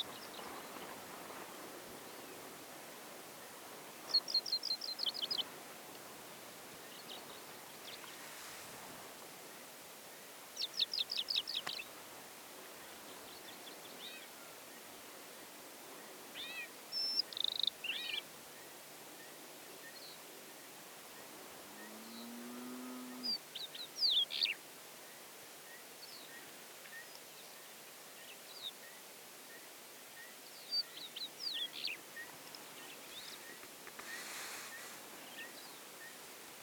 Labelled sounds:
Red-capped Lark (Calandrella cinerea)
- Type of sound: song